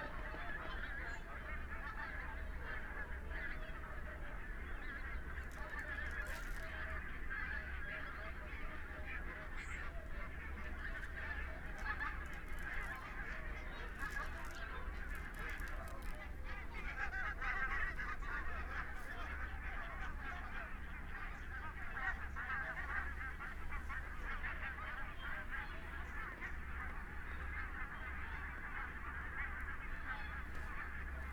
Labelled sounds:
Pink-footed Goose (Anser brachyrhynchus)